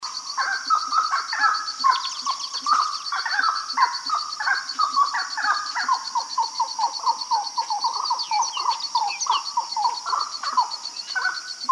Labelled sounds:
Grey-cowled Wood Rail (Aramides cajaneus)
- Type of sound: duet, song
- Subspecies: avicenniae
- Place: Baía de Guaratuba, SC, Brazil
- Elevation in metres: 10
- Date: 2002-08-28 08:22